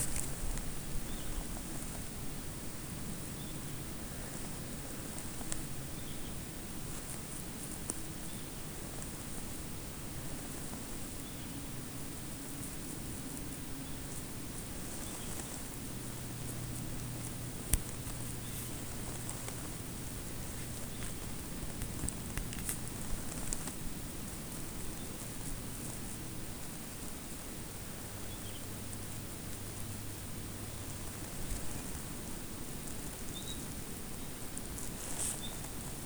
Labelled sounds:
Pine Grosbeak (Pinicola enucleator)
- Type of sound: song